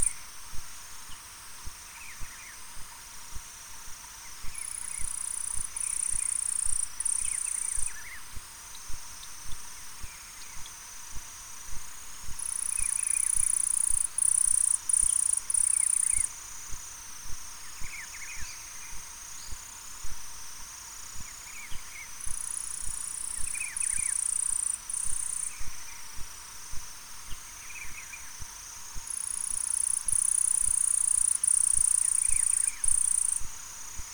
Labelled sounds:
Gilded Sapphire (Hylocharis chrysura)
- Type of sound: song